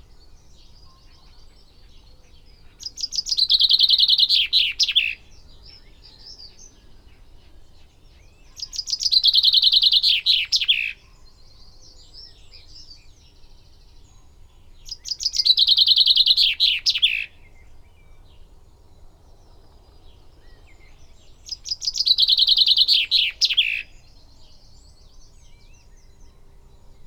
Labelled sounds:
Common Chaffinch (Fringilla coelebs)
- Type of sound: song